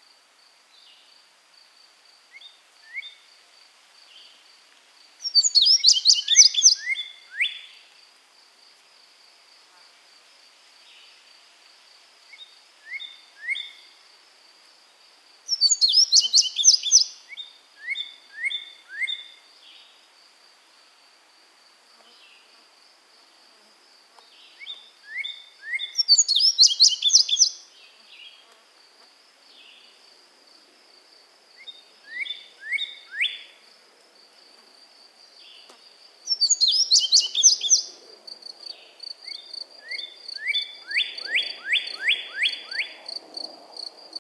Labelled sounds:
Indigo Bunting (Passerina cyanea)
- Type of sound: song